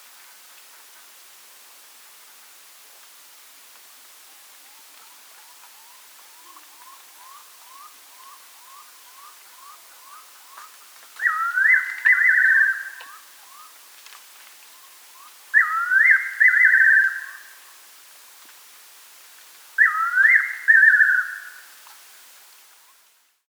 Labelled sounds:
Fiery-necked Nightjar (Caprimulgus pectoralis)
- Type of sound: song